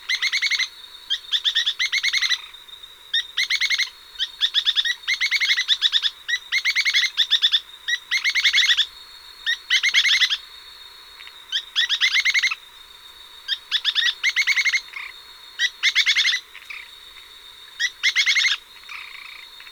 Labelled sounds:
Spix's Spinetail (Synallaxis spixi)
- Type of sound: song